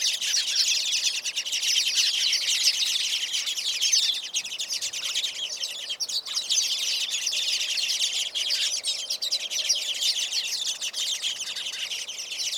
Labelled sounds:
Spanish Sparrow (Passer hispaniolensis)
- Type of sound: call